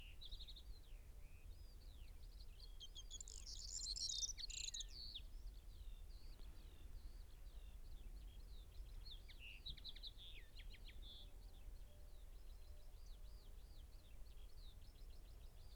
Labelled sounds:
Corn Bunting (Emberiza calandra)
- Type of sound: song
- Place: Ryedale District (near East Lutton), North Yorkshire, England, United Kingdom
- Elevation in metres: 90
- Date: 2021-04-18 06:46